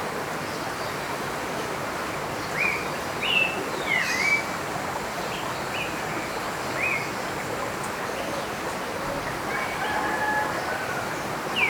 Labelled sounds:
Horsfield's Babbler (Malacocincla sepiaria)
- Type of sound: song